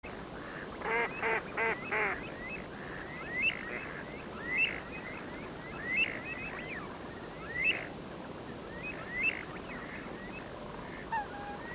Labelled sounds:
Falcated Duck (Mareca falcata)
- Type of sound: call
- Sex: male
- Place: Sibirtsevo, Chernigovskiy rayon, Primorskiy kray, Russian Federation
- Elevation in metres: 70
- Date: 2015-04-24 22:30